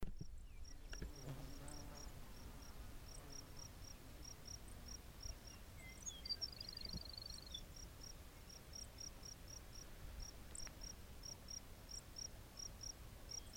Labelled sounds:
Baird's Sparrow (Centronyx bairdii)
- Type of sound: call, song
- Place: Bowdoin National Wildlife Refuge, Phillips Co., Montana, United States
- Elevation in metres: 700
- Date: 2015-05-29 13:05